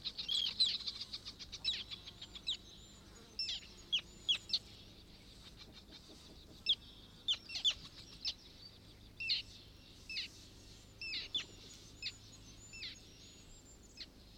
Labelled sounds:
Arctic Tern (Sterna paradisaea)